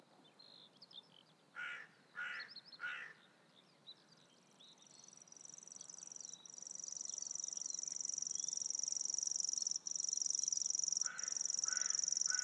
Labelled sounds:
Common Grasshopper Warbler (Locustella naevia)
- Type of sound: song
- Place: Oder-Spree (near Storkow (Mark)), Brandenburg, Germany
- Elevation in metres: 40
- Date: 2021-05-10 03:58